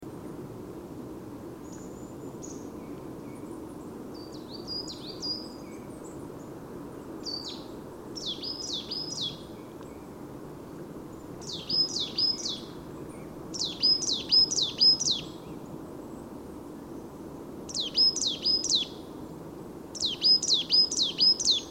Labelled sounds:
Coal Tit (Periparus ater)
- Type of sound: song
- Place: Saint-Martin-d'Uriage, Isère, Auvergne-Rhône-Alpes, France
- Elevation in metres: 1100
- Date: 2018-12-30 08:30